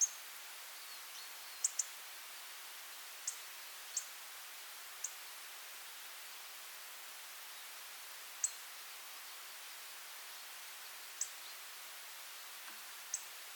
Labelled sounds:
Hawfinch (Coccothraustes coccothraustes)